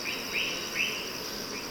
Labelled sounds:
Dark-capped Bulbul (Pycnonotus tricolor)
- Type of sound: call
- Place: Vikongwa camp and general area, Ndundulu, Udzungwa Mts, Tanzania
- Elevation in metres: 1385
- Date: 2018-11-02 09:30